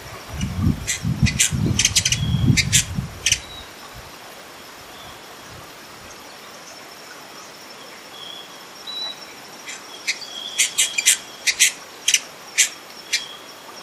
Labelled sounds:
Hyacinth Visorbearer (Augastes scutatus)
- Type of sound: song